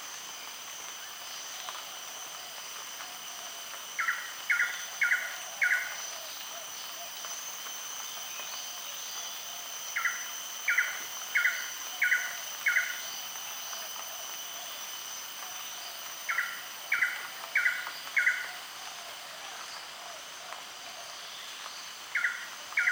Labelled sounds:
Blue-eared Barbet (Psilopogon duvaucelii)
- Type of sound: call